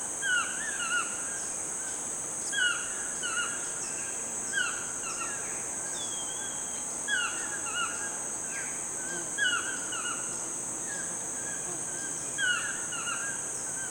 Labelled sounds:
Yellow-throated Toucan (Ramphastos ambiguus)
- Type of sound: song